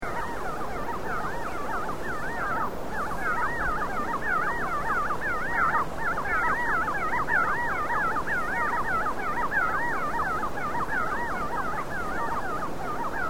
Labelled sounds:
Puna Tinamou (Tinamotis pentlandii)
- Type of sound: Chorus
- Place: Cololo, Ulla Ulla, La Paz, Bolivia
- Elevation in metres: 4550
- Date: 1994-01-08 7:30